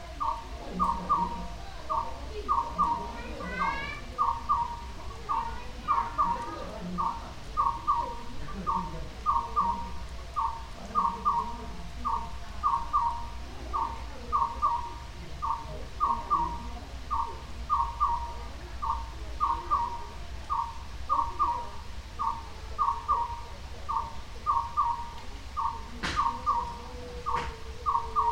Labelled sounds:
Oriental Scops Owl (Otus sunia)
- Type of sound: song